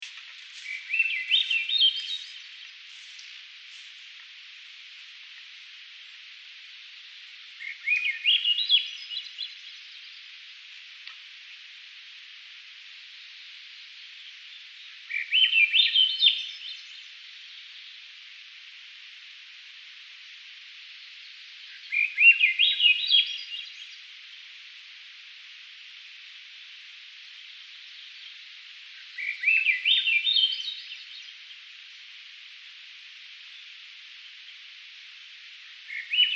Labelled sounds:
Swainson's Thrush (Catharus ustulatus)
- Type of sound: song
- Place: Springville, Tulare County, California, United States
- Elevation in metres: 2400
- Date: 2016-06-30 09:15
- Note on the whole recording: This individual was singing from the north end of a meadow off forest road 21S50. I recorded it from about 7 meter away. The recording was run through a basic equalizer to eliminate extraneous frequencies